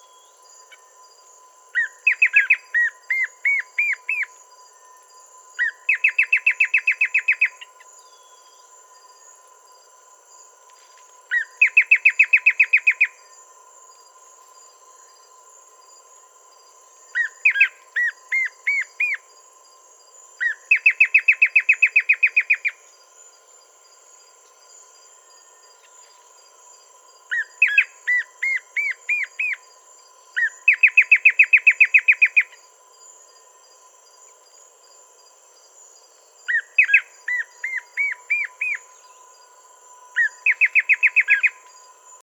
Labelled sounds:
Blackish Antbird (Cercomacroides nigrescens)
- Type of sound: song